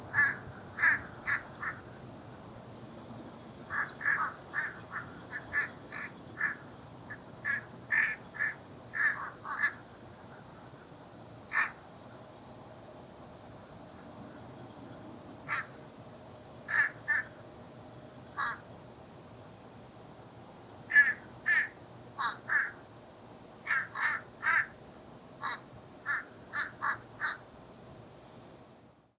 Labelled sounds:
Fish Crow (Corvus ossifragus)
- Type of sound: call
- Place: Pirate's Cove Marina, Stuart, Martin County, Florida, United States
- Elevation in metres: 0
- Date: 2016-09-18 13:30